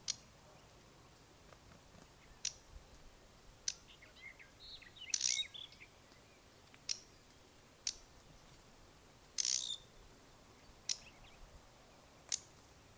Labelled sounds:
Blyth's Reed Warbler (Acrocephalus dumetorum)
- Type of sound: alarm call